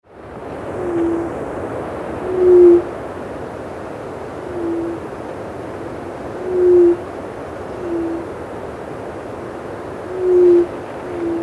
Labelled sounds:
White-throated Quail-Dove (Zentrygon frenata)
- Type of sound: song
- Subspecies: bourcieri
- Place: Napo: Salcedo-Tena road at Río Anatenorio, Ecuador
- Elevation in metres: 3220
- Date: 1996-01-20 7:00